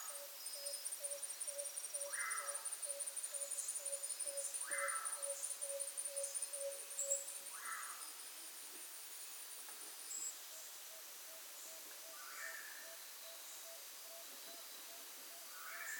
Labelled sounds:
Tawny-bellied Screech Owl (Megascops watsonii)
- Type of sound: song